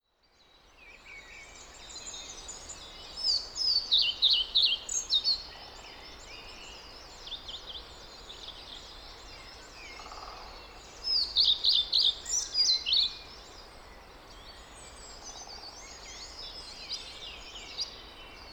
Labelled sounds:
European Pied Flycatcher (Ficedula hypoleuca)
- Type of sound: song
- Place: Yarner Wood, Dartmoor, Devon, United Kingdom
- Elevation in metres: 220
- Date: 2015-04-15 08:15